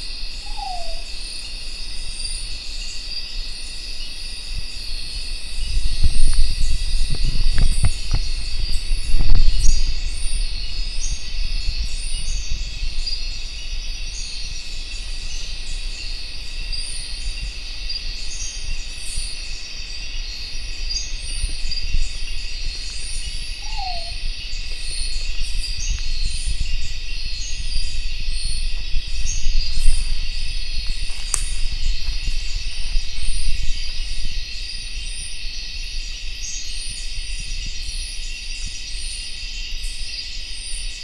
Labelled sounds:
Choco Screech Owl (Megascops centralis)
- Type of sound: dawn song